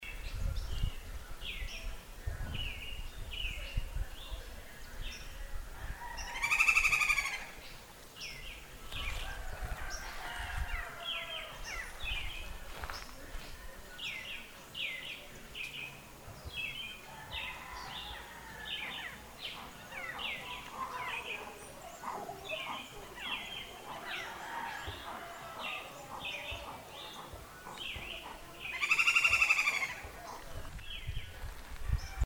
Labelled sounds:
Hook-billed Kite (Chondrohierax uncinatus)
- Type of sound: call
- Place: Finca San Jorge, Morelia/Caquetá, Colombia
- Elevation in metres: 240
- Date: 2021-01-07 11:30